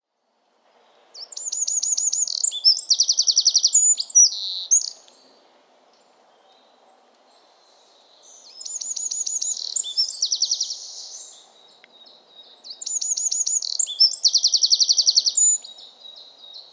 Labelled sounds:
Eurasian Wren (Troglodytes troglodytes)
- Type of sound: song
- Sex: male
- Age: adult
- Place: Xinzo, Brión, A Coruña, Galicia, Spain
- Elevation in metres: 100
- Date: 2024-03-25 11:00
- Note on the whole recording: SNR 51(ISO/ITU)